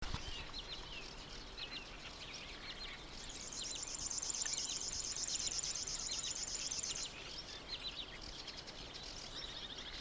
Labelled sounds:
River Warbler (Locustella fluviatilis)
- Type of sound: song
- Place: Lučenec, Lučenec, Banskobystrický kraj, Slovakia
- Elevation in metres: 180
- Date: 2018-05-22 09:30